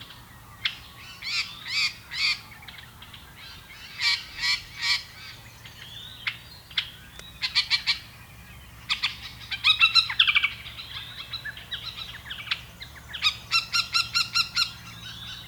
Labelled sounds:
Purple-gaped Honeyeater (Lichenostomus cratitius)